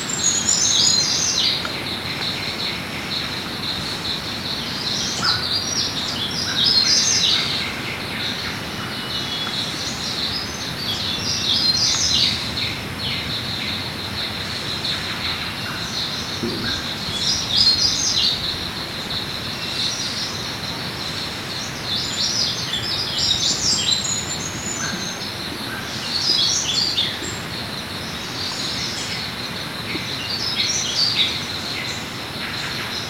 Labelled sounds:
Makira Leaf Warbler (Phylloscopus makirensis)
- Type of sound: song